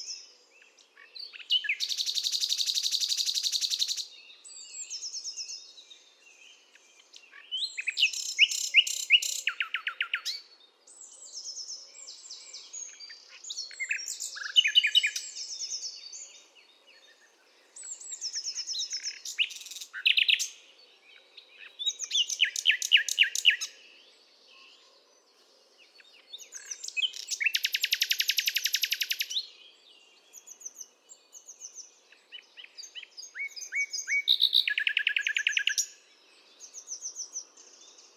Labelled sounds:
Common Nightingale (Luscinia megarhynchos)
- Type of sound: song